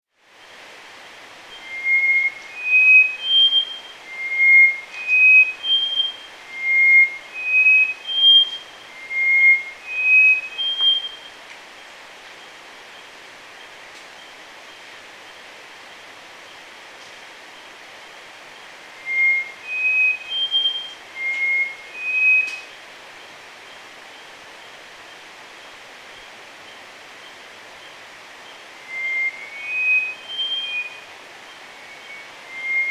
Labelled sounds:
Chestnut-breasted Wren (Cyphorhinus thoracicus)
- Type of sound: song
- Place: Santuario Otun-Quimbaya, Pereira, Tolima, Colombia
- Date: 2011-02-11 09:00